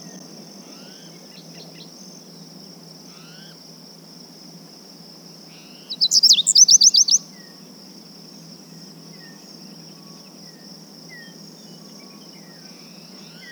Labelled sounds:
Lazuli Bunting (Passerina amoena)
- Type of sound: song